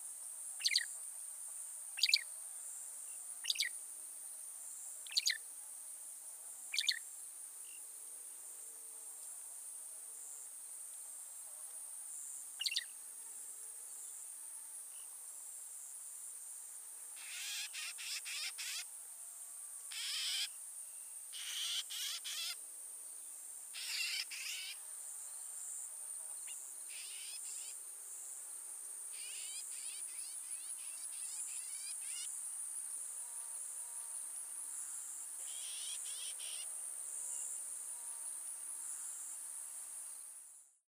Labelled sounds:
Loggerhead Shrike (Lanius ludovicianus)